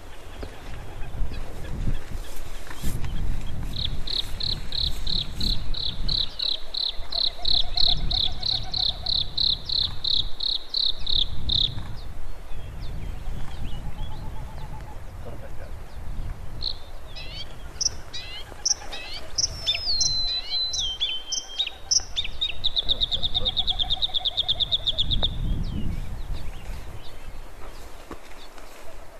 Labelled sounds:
Bluethroat (Luscinia svecica)
- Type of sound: song